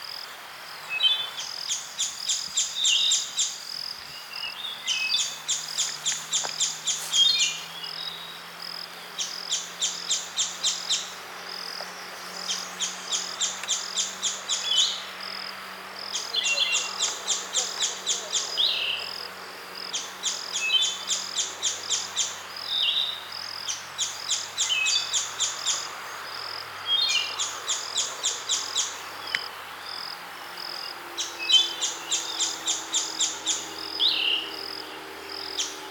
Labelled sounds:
Streak-capped Treehunter (Thripadectes virgaticeps)
- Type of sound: song
- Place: Alto Bonito, Cañón del río Barbas, Vereda Cruces, Filandia, Quindío, Colombia
- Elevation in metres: 1850
- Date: 2009-03-14 06:25
- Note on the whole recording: OHM_052 _B2804